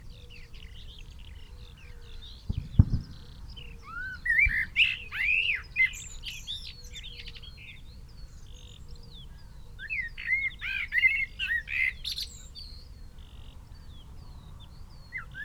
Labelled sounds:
Common Blackbird (Turdus merula)